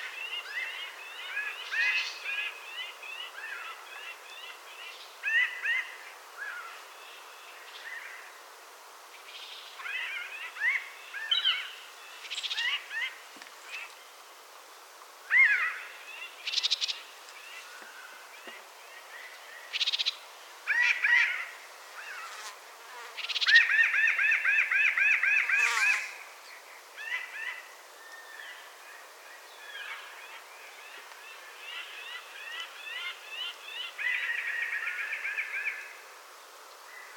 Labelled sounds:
Pinyon Jay (Gymnorhinus cyanocephalus)
- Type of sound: call